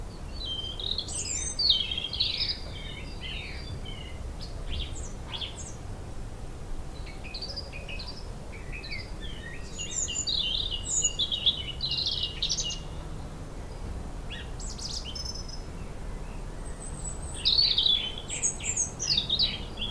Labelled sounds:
European Robin (Erithacus rubecula)
- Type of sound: song
- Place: Roosendaal, Roosendaal, Noord-Brabant, Netherlands
- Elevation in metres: 10
- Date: 2021-03-25 18:04